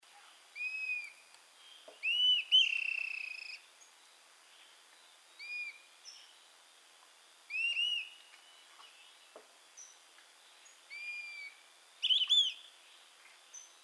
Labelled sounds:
Dusky-capped Flycatcher (Myiarchus tuberculifer)
- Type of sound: call, song
- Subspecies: olivascens
- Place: Pinery Canyon, Chiricahua Mountains, Cochise County, Arizona, United States
- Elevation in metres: 2100
- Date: 2009-05-25 19:05
- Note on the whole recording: 6th recording of this individual; also excited interaction calls, regular calls, a whit call; evening song seems "more important" than dawn song